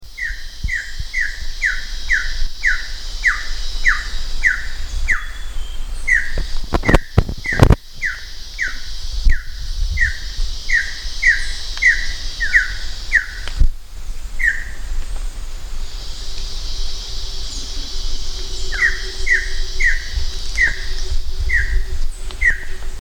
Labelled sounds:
Scarlet-rumped Cacique (Cacicus microrhynchus)
- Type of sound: call
- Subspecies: pacificus
- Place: 23 km W Lita, Esmeraldas, Ecuador
- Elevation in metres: 650
- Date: 2003-10-27 10:00